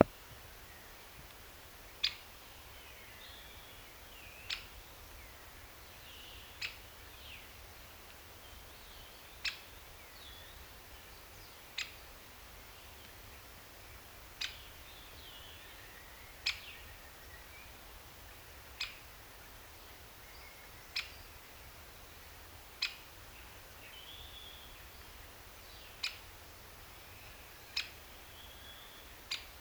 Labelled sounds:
Great Spotted Woodpecker (Dendrocopos major)
- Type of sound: song
- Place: Vega de Toledo (near Polán), Toledo, Castilla-La Mancha, Spain
- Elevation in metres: 420
- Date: 2020-12-20 16:00